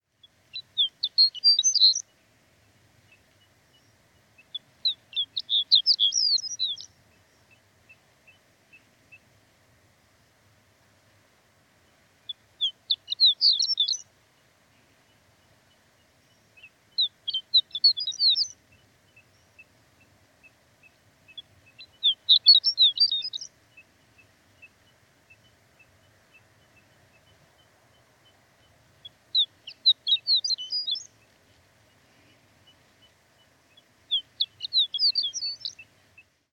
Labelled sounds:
Horned Lark (Eremophila alpestris)
- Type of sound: song
- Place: Björkfjället, Ammarnäs, Västerbottens län, Sweden
- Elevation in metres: 850
- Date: 2020-06-23 06:00